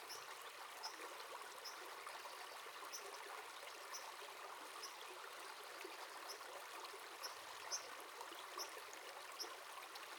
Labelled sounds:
White-throated Dipper (Cinclus cinclus)